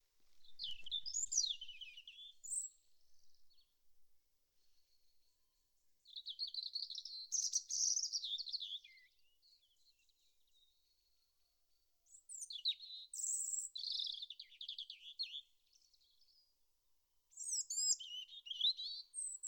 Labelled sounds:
European Robin (Erithacus rubecula)
- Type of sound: song
- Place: LONCE point exact (near Montoir-de-Bretagne), Loire-Atlantique, Pays de la Loire, France
- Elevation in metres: 0
- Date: 2024-01-07 08:00